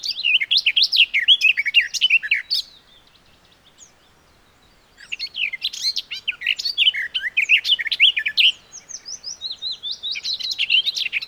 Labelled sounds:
Garden Warbler (Sylvia borin)